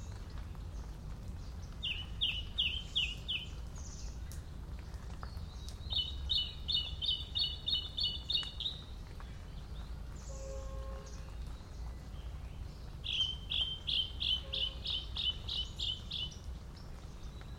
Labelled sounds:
Zappey's Flycatcher (Cyanoptila cumatilis)
- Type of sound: song